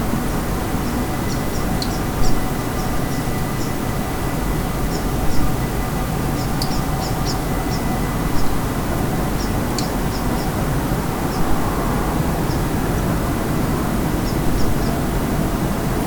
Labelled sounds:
Common Blackbird (Turdus merula)
- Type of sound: nocturnal flight call
- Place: Amersfoort, Amersfoort, Utrecht, Netherlands
- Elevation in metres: 10
- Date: 2019-11-09 01:50